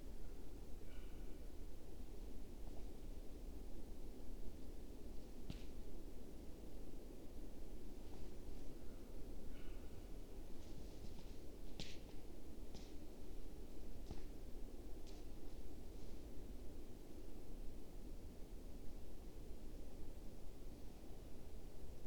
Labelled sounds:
Great Grey Owl (Strix nebulosa)
- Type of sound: song